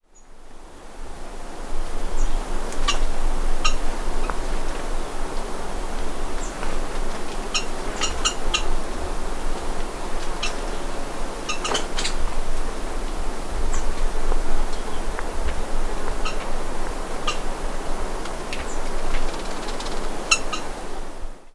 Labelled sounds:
Grass-green Tanager (Chlorornis riefferii)
- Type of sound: call
- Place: Colombia La Mesenia, Colombia
- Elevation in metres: 2650